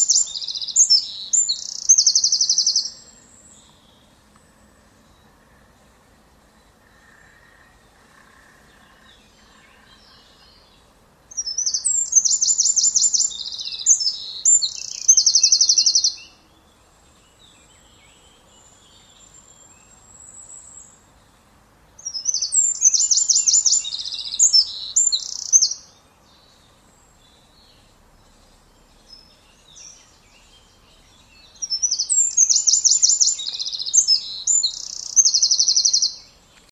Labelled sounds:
Eurasian Wren (Troglodytes troglodytes)
- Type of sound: song